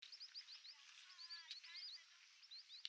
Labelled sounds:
Spotted Sandpiper (Actitis macularius)
- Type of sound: call, flight call
- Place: Prewitt Reservoir, Washington County, Colorado, United States
- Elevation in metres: 1200
- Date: 2016-08-03 16:15